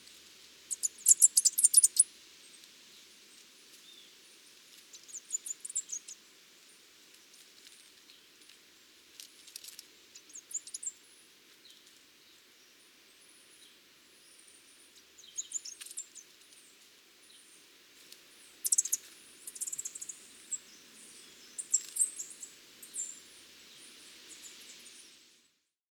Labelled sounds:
Black-cheeked Warbler (Basileuterus melanogenys)
- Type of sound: subsong